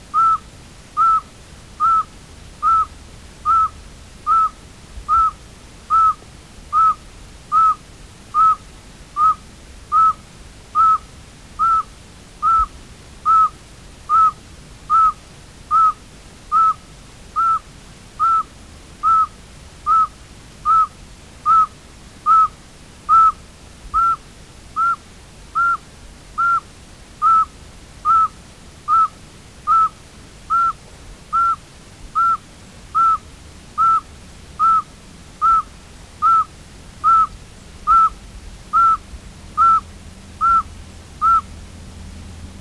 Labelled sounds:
Yungas Pygmy Owl (Glaucidium bolivianum)
- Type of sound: song